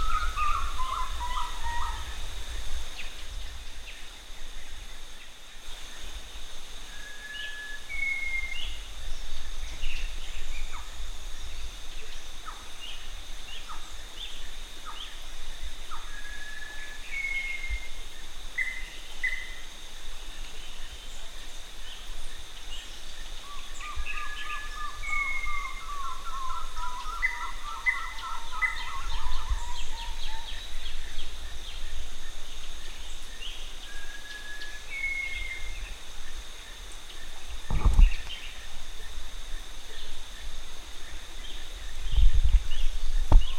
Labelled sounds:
Red-billed Dwarf Hornbill (Lophoceros camurus)
- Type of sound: call